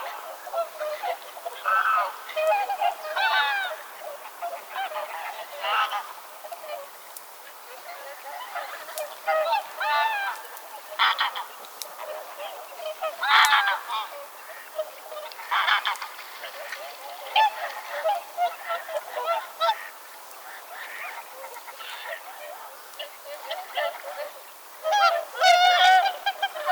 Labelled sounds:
Whooper Swan (Cygnus cygnus)